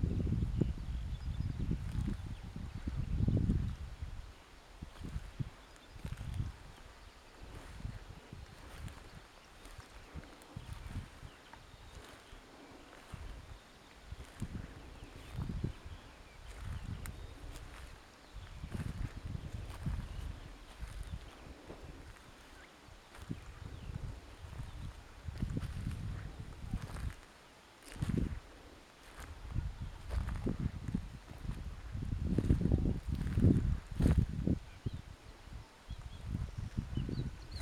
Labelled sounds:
Bluethroat (Luscinia svecica)
- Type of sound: song